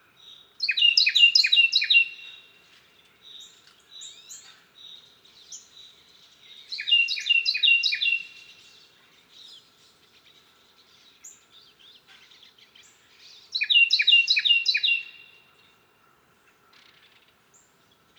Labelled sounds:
Carolina Wren (Thryothorus ludovicianus)
- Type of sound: song